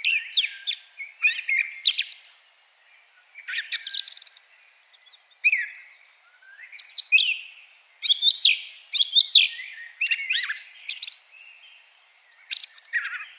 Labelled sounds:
Song Thrush (Turdus philomelos)